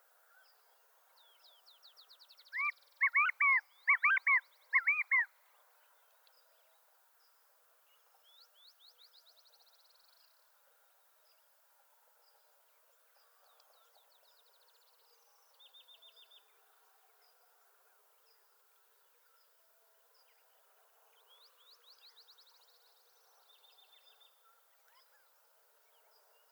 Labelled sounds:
California Quail (Callipepla californica)
- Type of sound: song